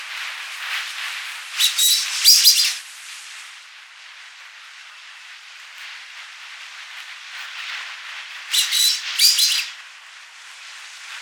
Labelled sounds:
Black-bellied Whistling Duck (Dendrocygna autumnalis)
- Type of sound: song
- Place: Saint-Martin-de-Crau, Bouches-du-Rhône, Provence-Alpes-Côte d'Azur, France
- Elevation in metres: 20
- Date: 2017-04-29 14:00